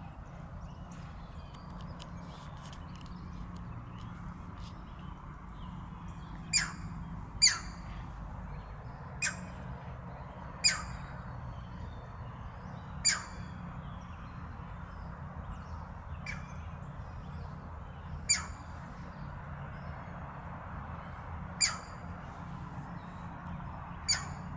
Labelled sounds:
Green Heron (Butorides virescens)
- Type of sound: call